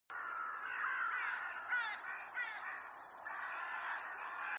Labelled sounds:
Short-toed Treecreeper (Certhia brachydactyla)
- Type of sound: call
- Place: Margem do Rio Minho, Vila Nova de Cerveira, Viana do Castelo, Portugal
- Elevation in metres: 0
- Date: 2019-02-02 12:23